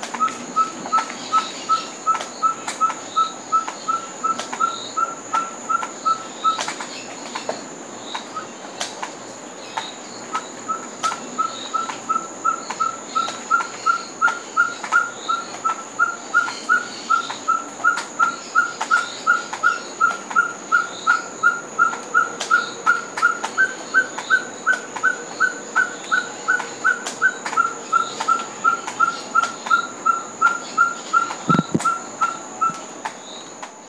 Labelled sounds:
Ferruginous Pygmy Owl (Glaucidium brasilianum)
- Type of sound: call